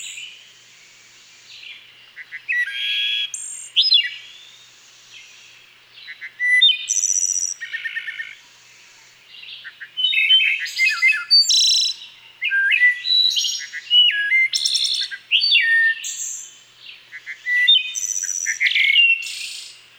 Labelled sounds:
Wood Thrush (Hylocichla mustelina)
- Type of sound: dawn song